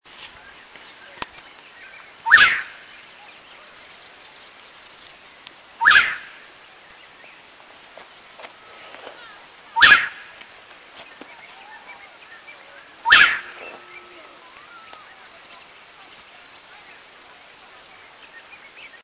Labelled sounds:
Black-headed Gonolek (Laniarius erythrogaster)
- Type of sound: duet
- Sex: female, male
- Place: Parike Wood, near Kibungo, SE Rwanda, Rwanda
- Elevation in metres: 1480
- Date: 2010-01-11 10:45
- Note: Male and female in characteristic duet